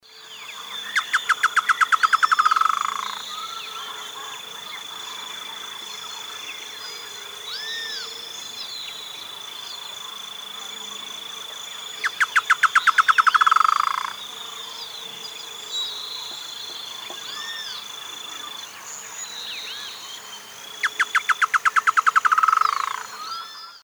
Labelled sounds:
Chotoy Spinetail (Schoeniophylax phryganophilus)
- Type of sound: Song
- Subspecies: phryganophilus
- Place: Passo do Lontra, Pantanal de Miranda, MS, Brazil
- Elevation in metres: 90
- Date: 2000-01-17 07:10